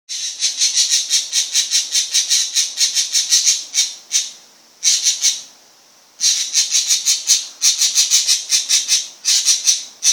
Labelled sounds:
Bushy-crested Jay (Cyanocorax melanocyaneus)
- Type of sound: alarm call, call
- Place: Parque Aurora, Zambrano, Francisco Morazan, Honduras
- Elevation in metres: 1400
- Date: 2014-09-28 10:00
- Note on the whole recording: This adult seemed alarmed with my presence. It constantly called loudly while watching me some 3 meters away. There were some juveniles in the group